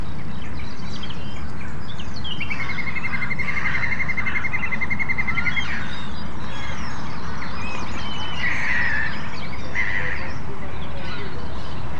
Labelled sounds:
Little Grebe (Tachybaptus ruficollis)
- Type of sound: flight call
- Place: Cuskinny Marsh, Cobh, Ireland
- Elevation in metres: 0
- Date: 2021-03-15 09:00